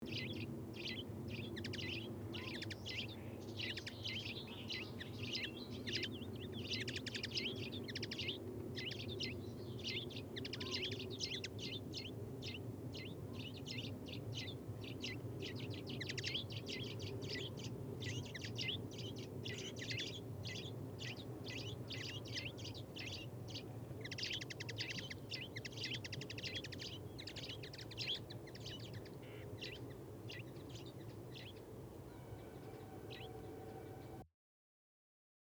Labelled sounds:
Common Linnet (Linaria cannabina)
- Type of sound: begging call, call, hatchling or nestling
- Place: Schoorl, Bergen, Noord-Holland, Netherlands
- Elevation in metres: 10
- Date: 2021-06-01 10:30